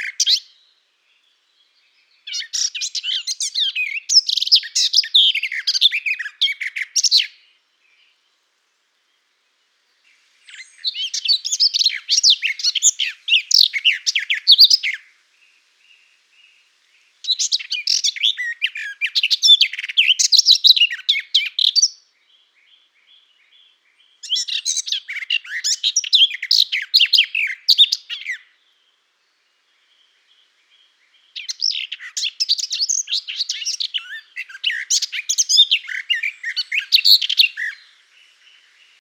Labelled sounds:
Garden Warbler (Sylvia borin)
- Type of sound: song